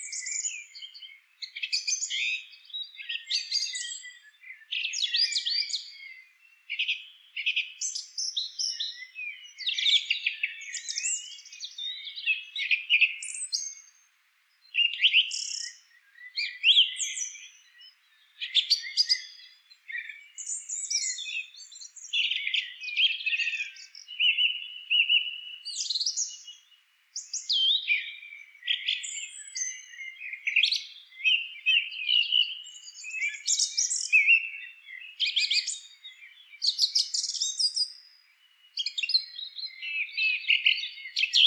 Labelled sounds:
Song Thrush (Turdus philomelos)
- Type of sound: song